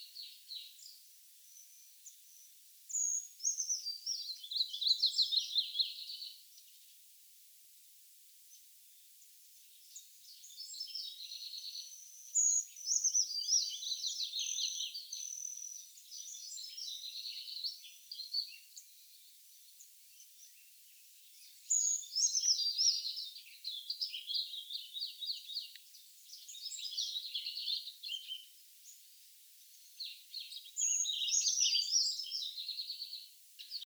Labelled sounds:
Brown Creeper (Certhia americana)
- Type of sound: song